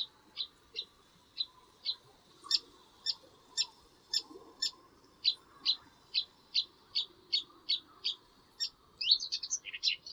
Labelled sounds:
Marsh Warbler (Acrocephalus palustris)
- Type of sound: song